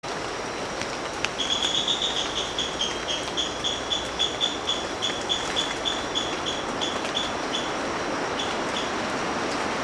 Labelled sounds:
Scale-crested Pygmy Tyrant (Lophotriccus pileatus)
- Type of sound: song
- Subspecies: luteiventris
- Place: La Fortuna, San Carlos, Provincia de Alajuela, Costa Rica
- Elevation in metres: 700
- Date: 2017-01-13 13:30